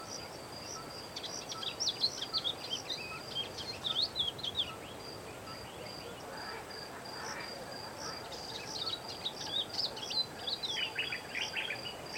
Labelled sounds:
Northern Crombec (Sylvietta brachyura)
- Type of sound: song
- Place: Kataba1 (near Diannah), Bignona, Région de Ziguinchor, Senegal
- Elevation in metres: 10
- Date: 2023-12-14 08:00
- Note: Sound of the ocean in background. +6dB